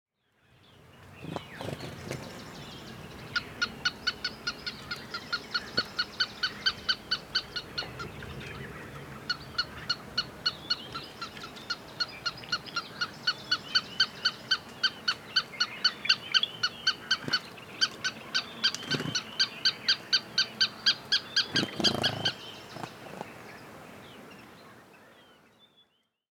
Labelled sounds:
Bar-throated Apalis (Apalis thoracica)
- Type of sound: alarm call
- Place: Mogalakwena (near Melk River), Waterberg District Municipality, Limpopo, South Africa
- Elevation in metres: 1200
- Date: 2023-09-11 07:30